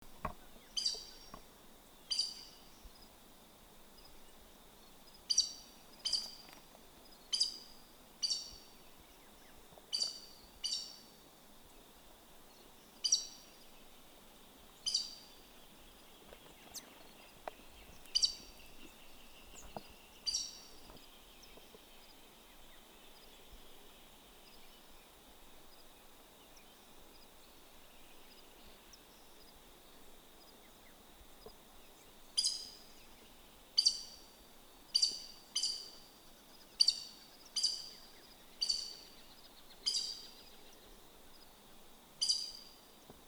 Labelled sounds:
Black-necked Aracari (Pteroglossus aracari)
- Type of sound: call
- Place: Eunápolis, Bahia, Brazil
- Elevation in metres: 200
- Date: 2013-08-15 06:30
- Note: FCF0963 - Fonoteca Casa da Floresta